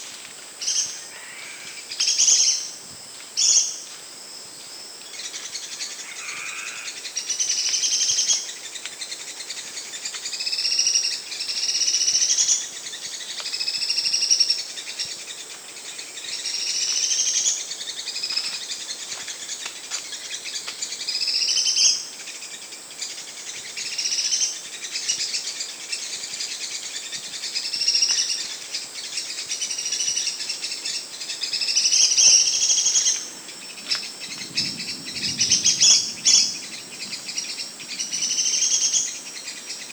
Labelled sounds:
Buff-rumped Woodpecker (Meiglyptes tristis)
- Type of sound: call